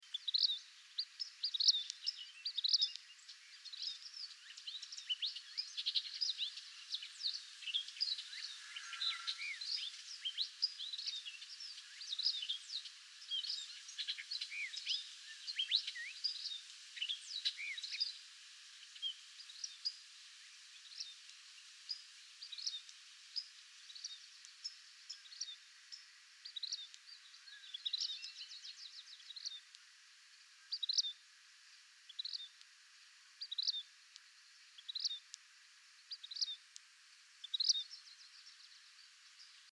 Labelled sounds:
Vermilion Flycatcher (Pyrocephalus obscurus)
- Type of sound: flight song
- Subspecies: flammeus
- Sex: male
- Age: adult
- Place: Lower Eagle Creek, Greenlee County, Arizona, United States
- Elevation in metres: 1100
- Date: 2020-05-28 18:44
- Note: long flight song, missed a little of the start, and the middle obscured by the Hooded Oriole flight song and distance, returning; flight song with bill snaps